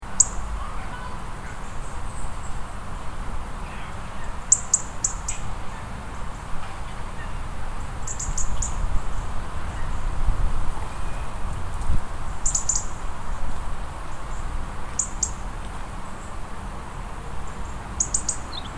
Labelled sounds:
European Robin (Erithacus rubecula)
- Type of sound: call
- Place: Cromvliet, Rijswijk, ZH, Netherlands
- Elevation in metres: 2
- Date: 2009-11-21 14:00
- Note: same individual as other recordings at this loc, time and date